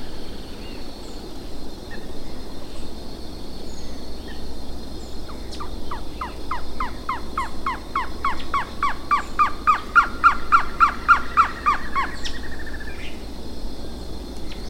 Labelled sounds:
Surucua Trogon (Trogon surrucura)
- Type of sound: song